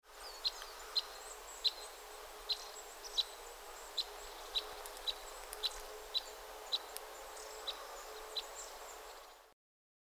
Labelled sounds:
Red Crossbill (Loxia curvirostra)
- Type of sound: flight call
- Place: Gmina Iłowo-Osada (near Iłowo-Osada), działdowski, warmińsko-mazurskie, Poland
- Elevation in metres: 140
- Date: 2016-11-19 07:30